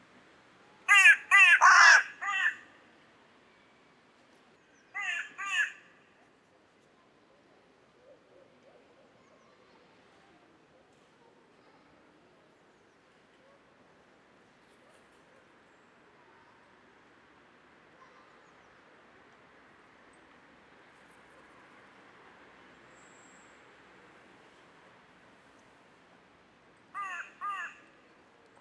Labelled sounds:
Hooded Crow (Corvus cornix)
- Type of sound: call
- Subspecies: cornix
- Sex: female, male
- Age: adult
- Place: Berlin-Kreuzberg, Mariannenplatz, Germany
- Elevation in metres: 40
- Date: 2024-02-15 16:19
- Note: Hooded crow (Corvus cornix): A pair of Hooded crows ("L.C." and "Ryan") calls. Urban park enviroment with maple, poplar, basswood and plane trees, and also some bushes and lawns. OM System LS-P5; Gain: No; NR: -15 dB; HPF and LPF not applied; SNR-Quality: A (55 dB ISO / ITU). Weather: 8° C, slight wind sw, overcast sky